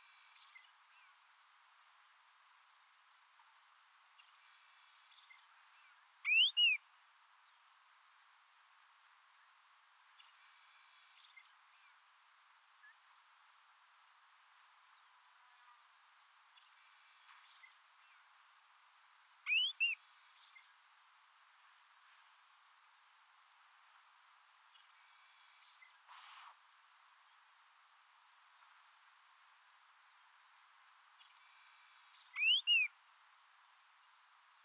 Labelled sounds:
Black-billed Shrike-Tyrant (Agriornis montanus)
- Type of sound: song